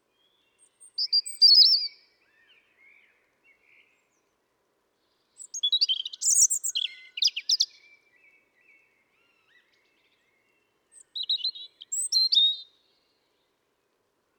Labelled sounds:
European Robin (Erithacus rubecula)
- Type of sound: song